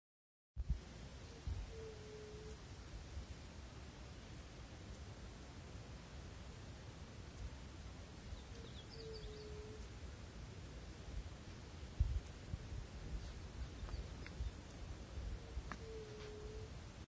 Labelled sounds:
White-tipped Dove (Leptotila verreauxi)
- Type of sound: song
- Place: Cihuatlán, Jalisco, Mexico
- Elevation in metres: 90
- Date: 2020-05-17 09:00